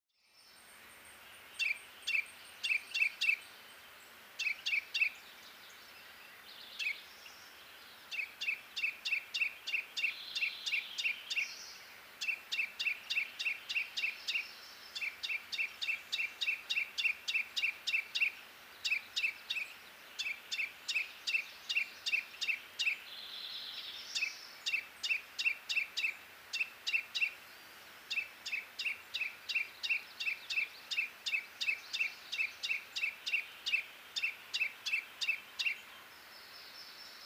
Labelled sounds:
Ruby-crowned Kinglet (Corthylio calendula)
- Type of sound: call, song
- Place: Grand Teton National Park, Death Canyon Trail, Teton County, Wyoming, United States
- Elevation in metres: 2200
- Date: 2015-06-01 08:47
- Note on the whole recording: in evergreens